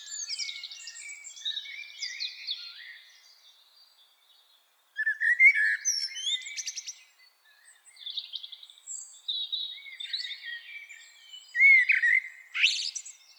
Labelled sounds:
Common Blackbird (Turdus merula)
- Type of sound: dawn song